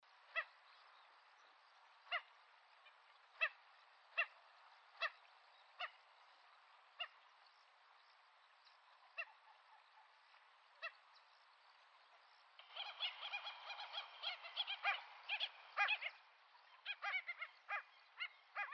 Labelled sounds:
White-backed Stilt (Himantopus melanurus)
- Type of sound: call
- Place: San Antonio, Jujuy, Argentina
- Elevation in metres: 1400
- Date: 2018-04-10 15:30